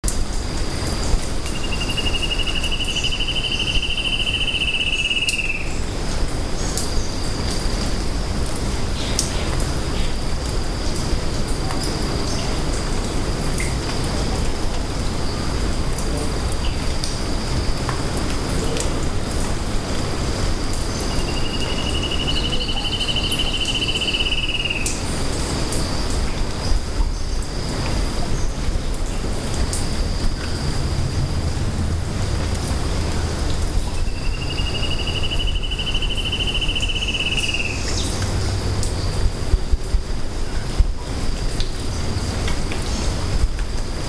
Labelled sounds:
Spot-backed Antshrike (Hypoedaleus guttatus)
- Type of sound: song
- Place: RPPN Serra Bonita, Camacan, Bahia., Brazil
- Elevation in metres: 850
- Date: 2014-10-29 16:53